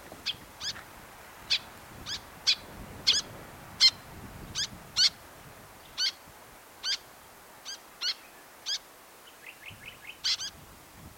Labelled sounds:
Little Tern (Sternula albifrons)
- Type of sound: call